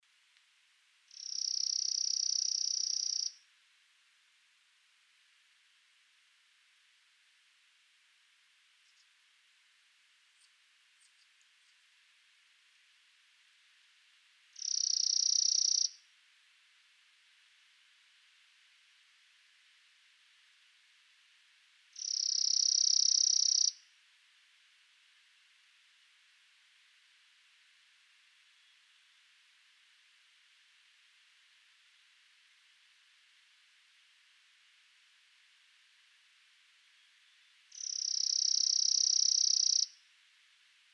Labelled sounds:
Chipping Sparrow (Spizella passerina)
- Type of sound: song
- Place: Jasper National Park, Division No. 15, Alberta, Canada
- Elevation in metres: 2200
- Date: 2014-06-11 09:42
- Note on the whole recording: same individual as in background of Fox Sparrow cut from same location